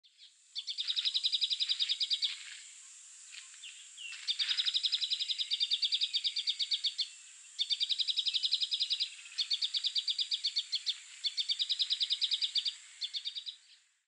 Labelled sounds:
Marico Sunbird (Cinnyris mariquensis)
- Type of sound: call
- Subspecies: mariquensis
- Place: Kruger Park, Ehlanzeni District Municipality, Mpumalanga, South Africa
- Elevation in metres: 260
- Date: 2022-12-19 10:14